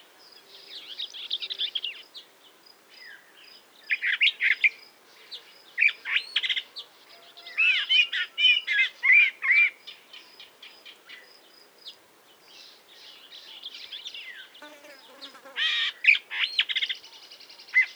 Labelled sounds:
Crissal Thrasher (Toxostoma crissale)
- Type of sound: song